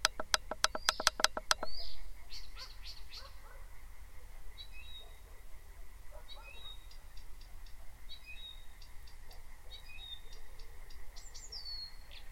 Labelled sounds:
Blyth's Reed Warbler (Acrocephalus dumetorum)
- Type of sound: song